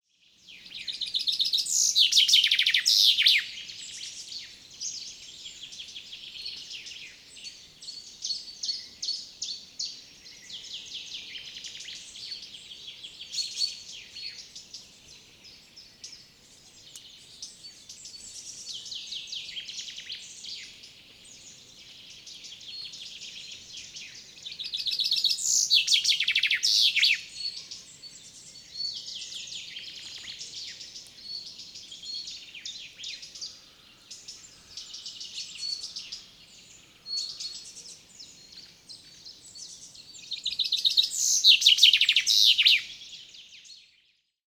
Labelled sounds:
Common Chaffinch (Fringilla coelebs)
- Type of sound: song
- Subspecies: transcaspia
- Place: Darkesh, Maneh Va Samalqan, North Khorasan Province, Iran
- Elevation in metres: 1600
- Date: 2022-04-30 05:50